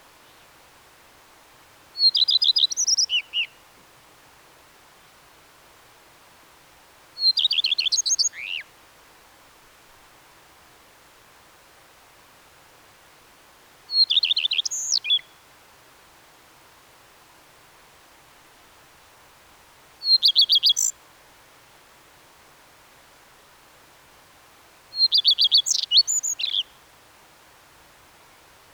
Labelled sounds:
Common Redstart (Phoenicurus phoenicurus)
- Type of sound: song